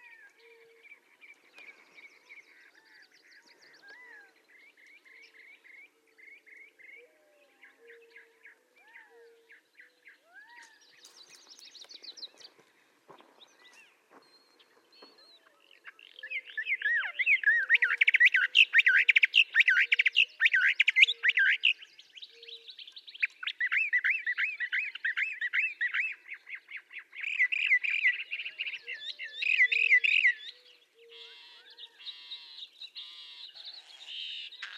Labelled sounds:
Northern Mockingbird (Mimus polyglottos)